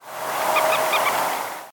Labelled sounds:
Common Moorhen (Gallinula chloropus)
- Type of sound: flight call
- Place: Hägendorf, Olten, Solothurn, Switzerland
- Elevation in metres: 500
- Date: 2016-04-07 00:57